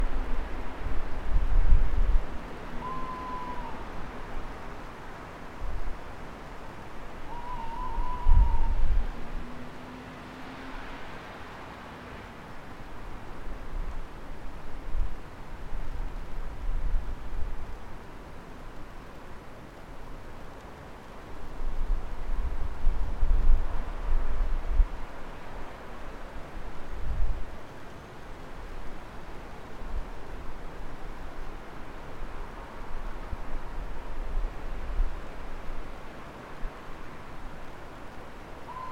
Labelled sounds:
Tawny Owl (Strix aluco)
- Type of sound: song
- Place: Great Britain (near London), Greater London, England, United Kingdom
- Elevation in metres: 70
- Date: 2021-03-19 19:12